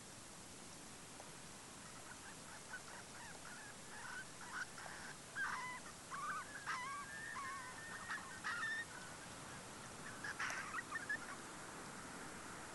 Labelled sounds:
Eurasian Whimbrel (Numenius phaeopus)
- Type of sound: chatter